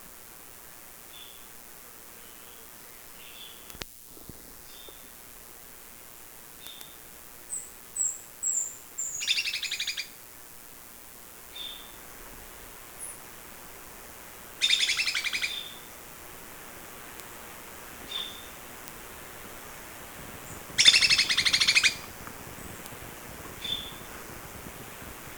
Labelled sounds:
Zeledon's Antbird (Percnostola zeledoni)